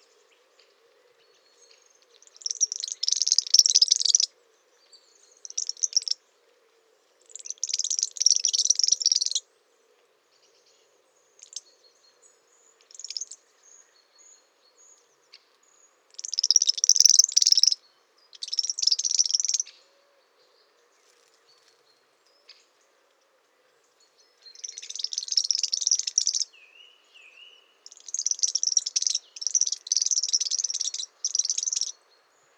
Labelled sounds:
Common Grasshopper Warbler (Locustella naevia)
- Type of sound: subsong